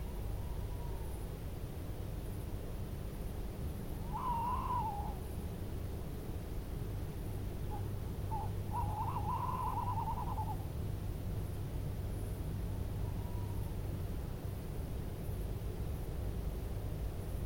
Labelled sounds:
Tawny Owl (Strix aluco)
- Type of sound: song